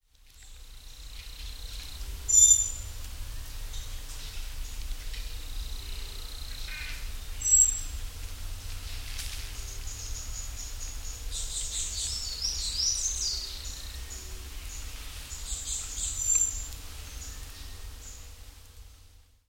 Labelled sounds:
Black-backed Tanager (Stilpnia peruviana)
- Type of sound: call
- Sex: male
- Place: Maracajá, Santa Catarina, Brazil
- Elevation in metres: 80
- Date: 2018-06-14 10:30